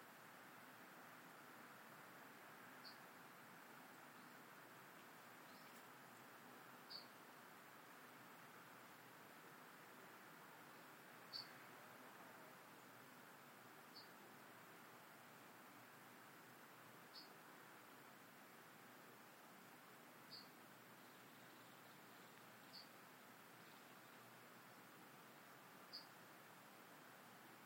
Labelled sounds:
Yellowhammer (Emberiza citrinella)